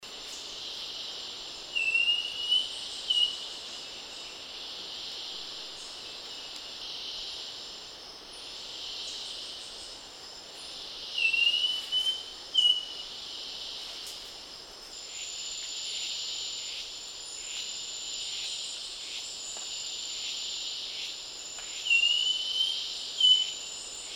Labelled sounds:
Northern Schiffornis (Schiffornis veraepacis)
- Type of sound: call
- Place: El Chorogo, Puerto Armuelles, Chiriquí, Panama
- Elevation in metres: 580
- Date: 2011-03-07